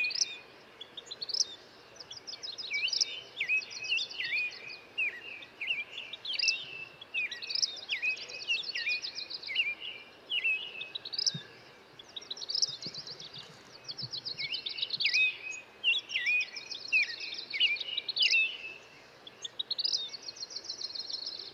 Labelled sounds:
Vermilion Flycatcher (Pyrocephalus obscurus)
- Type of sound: dawn song